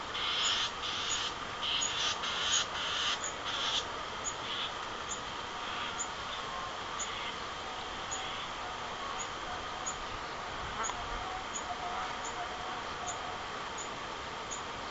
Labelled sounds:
Common Whitethroat (Curruca communis)
- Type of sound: alarm call